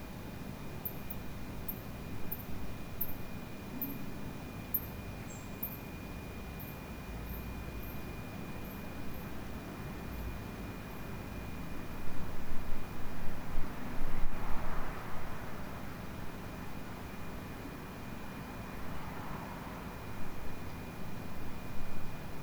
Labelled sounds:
European Robin (Erithacus rubecula)
- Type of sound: call